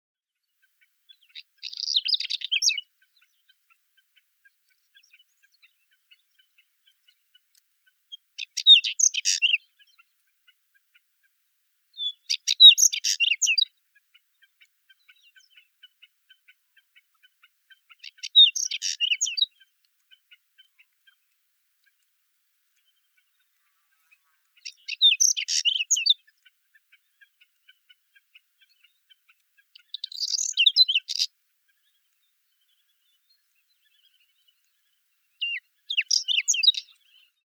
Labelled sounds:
Whinchat (Saxicola rubetra)
- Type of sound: song
- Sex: male
- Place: Biebrza and Narew Valley, Poland
- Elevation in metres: 110
- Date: 2020-05-12 05:00